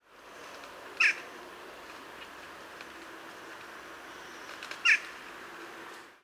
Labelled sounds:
Western Jackdaw (Coloeus monedula)
- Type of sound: flight call
- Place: Tartu, Tartu City, Tartu maakond, Estonia
- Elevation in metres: 70
- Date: 2022-10-20 09:30